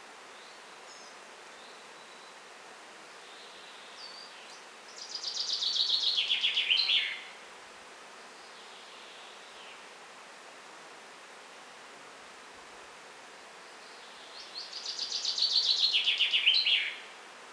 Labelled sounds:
Common Chaffinch (Fringilla coelebs)
- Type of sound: song